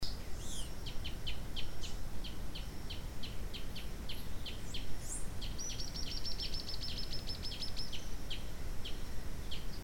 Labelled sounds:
Brazilian Tanager (Ramphocelus bresilia)
- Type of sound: call
- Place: Praia do Felix, Ubatuba, Sao Paulo, Brazil
- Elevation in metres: 2
- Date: 2004-02-15 06:27